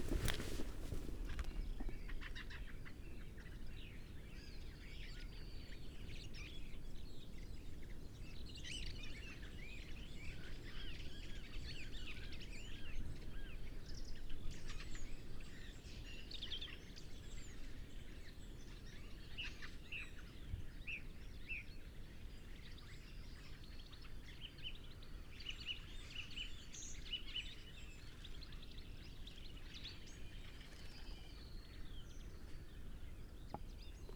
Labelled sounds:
Fieldfare (Turdus pilaris)
- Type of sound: call, flight call
- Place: Ryedale District (near West Lutton), North Yorkshire, England, United Kingdom
- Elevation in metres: 130
- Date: 2023-02-26 07:10